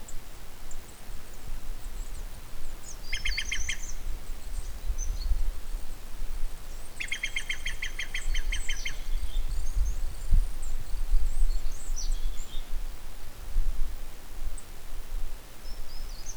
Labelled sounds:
Iberian Green Woodpecker (Picus sharpei)
- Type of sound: alarm call
- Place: Valle de Lecrín (near Lentegí), Granada, Andalusia, Spain
- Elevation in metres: 1200
- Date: 2023-03-29 11:04